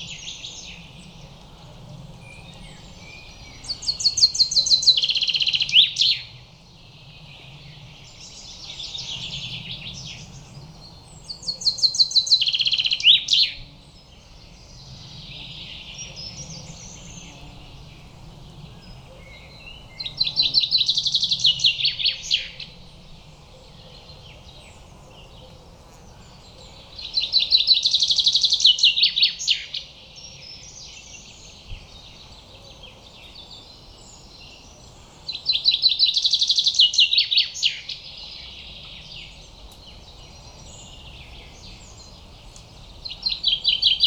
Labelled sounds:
Common Chaffinch (Fringilla coelebs)
- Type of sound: song